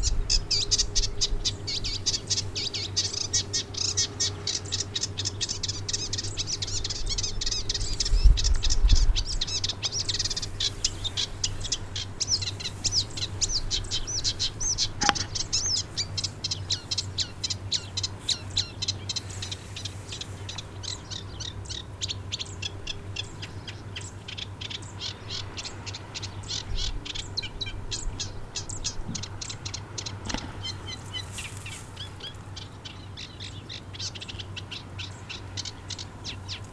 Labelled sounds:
Eurasian Reed Warbler (Acrocephalus scirpaceus)
- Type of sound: call